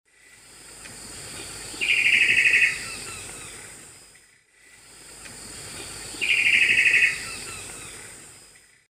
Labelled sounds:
Solitary Cacique (Cacicus solitarius)
- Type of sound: call
- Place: Napo: Campococha area, Ecuador
- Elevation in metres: 500
- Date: 1995-09-28 10:15